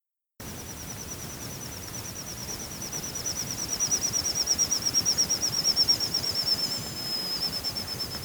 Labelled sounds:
Little Bustard (Tetrax tetrax)
- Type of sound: Wing-flapping during display flight of male
- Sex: male
- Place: Tierra de Badajoz (near Badajoz), Badajoz, Extremadura, Spain
- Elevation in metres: 260
- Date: 2015-03-29 10:00